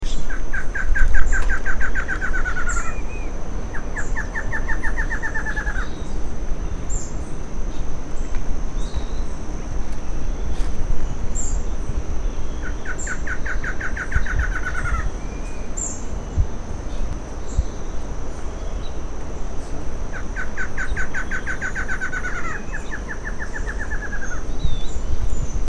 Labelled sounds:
Bar-crested Antshrike (Thamnophilus multistriatus)
- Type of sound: duet, song
- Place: Along road between Puerto Boyaca and Medellin, above the Rio Cocona, Colombia
- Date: 2008-02-06 10:45
- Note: Very well seen in the open!